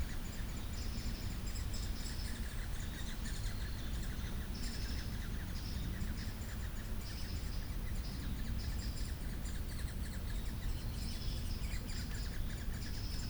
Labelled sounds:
Great Spotted Woodpecker (Dendrocopos major)